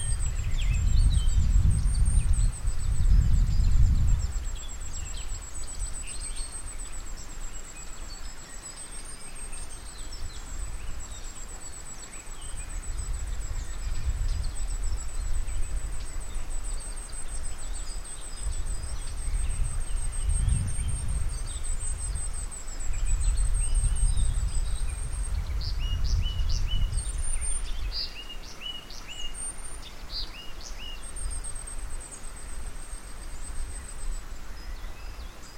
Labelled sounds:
Willow Tit (Poecile montanus)